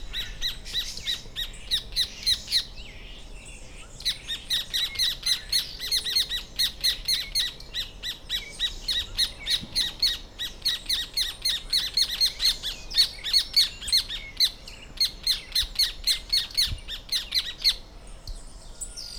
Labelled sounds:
Rufous Hornero (Furnarius rufus)
- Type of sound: call, duet
- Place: Puerto Iguazú, Misiones, Argentina
- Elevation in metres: 160
- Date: 2022-12-08 05:42